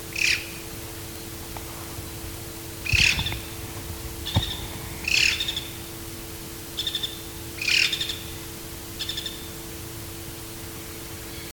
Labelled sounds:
Black-throated Magpie-Jay (Calocitta colliei)
- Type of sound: song